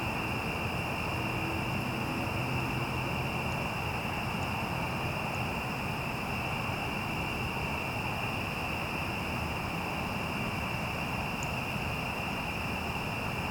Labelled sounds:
Great Horned Owl (Bubo virginianus)
- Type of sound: call